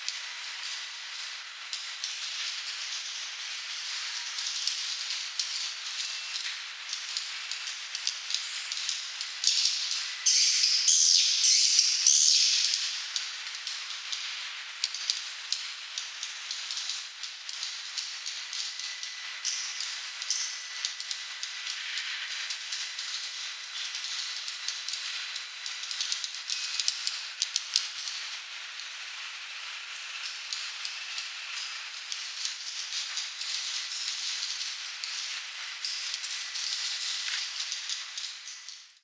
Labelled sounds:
Edible-nest Swiftlet (Aerodramus fuciphagus)
- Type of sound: call